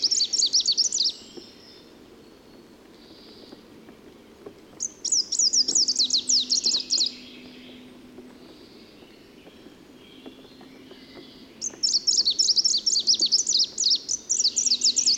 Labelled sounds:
Greenish Warbler (Phylloscopus trochiloides)
- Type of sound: song